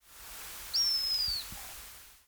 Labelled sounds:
Patagonian Tyrant (Colorhamphus parvirostris)
- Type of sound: song
- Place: Vega Los Azules, Los Andes, Región de Valparaíso, Chile
- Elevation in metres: 2300
- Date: 2017-07-01 12:00